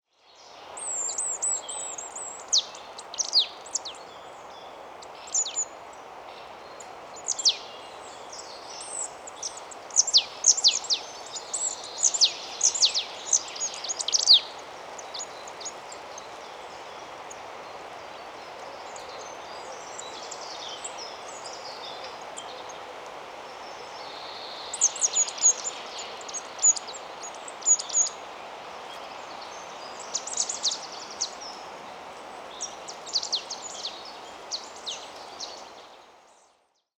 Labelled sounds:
Marsh Tit (Poecile palustris)
- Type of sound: call
- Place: Niepołomice Forest, Wieliczka County, Lesser Poland Voivodeship, Poland
- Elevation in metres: 200
- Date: 2024-03-31 16:10
- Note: 3 birds fighting. High-pass filtered. mixpre3 + pro mini parabolic (aom5024)